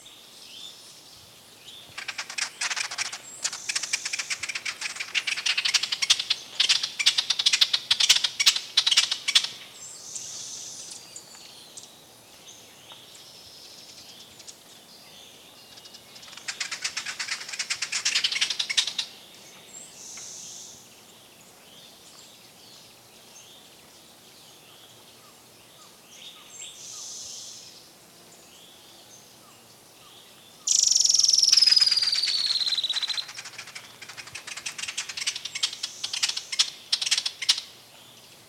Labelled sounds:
Grey-barred Wren (Campylorhynchus megalopterus)
- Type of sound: call
- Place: Floripondio road, Volcan de Nieve, Jalisco, Mexico
- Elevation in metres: 2400
- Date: 2002-03-25 06:45
- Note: ID certainty 100%. (Archiv. tape 141 side A track 23 seq. B)